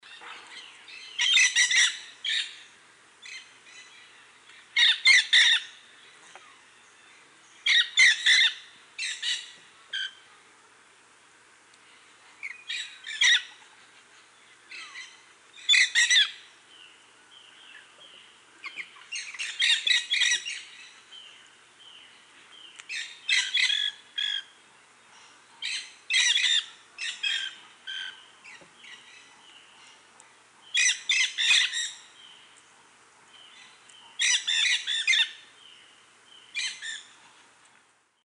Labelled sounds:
Dusky-headed Parakeet (Aratinga weddellii)
- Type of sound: call, calls, perched
- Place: Reserva Extrativista Alto Juruá. Foz do Breu, Brazil
- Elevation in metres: 230
- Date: 1999-09-12